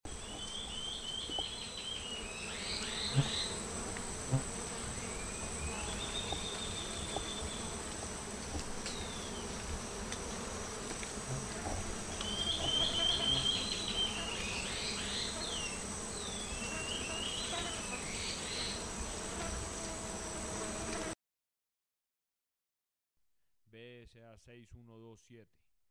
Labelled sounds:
White-cheeked Antbird (Gymnopithys leucaspis)
- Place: PNN Chiribiquete, cunaré- Amú, Colombia
- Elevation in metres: 350
- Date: 2001-01-02